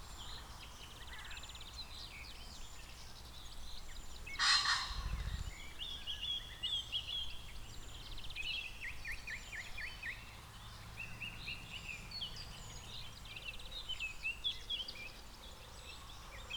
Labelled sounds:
Song Thrush (Turdus philomelos)
- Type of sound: song